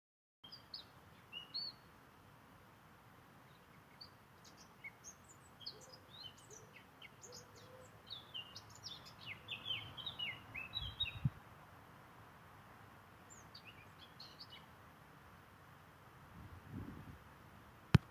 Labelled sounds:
Eurasian Blackcap (Sylvia atricapilla)
- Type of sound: song
- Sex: male
- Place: Castel Focognano (Rassina), Provincia di Arezzo, Toscana, Italy
- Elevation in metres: 300
- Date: 2021-02-06 14:00